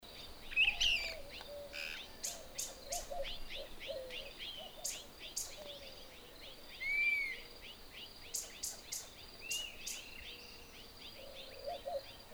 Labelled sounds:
Dusky-capped Flycatcher (Myiarchus tuberculifer)
- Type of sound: call, interaction calls
- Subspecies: olivascens
- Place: Portal, Arizona, United States
- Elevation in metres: 1400
- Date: 2012-06-27 05:44